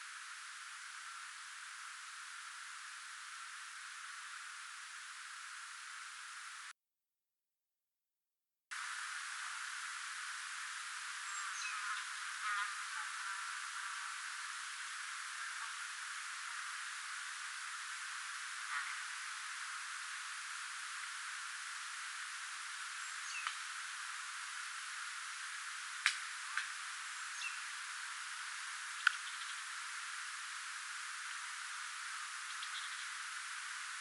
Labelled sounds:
Great Tit (Parus major)
- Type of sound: call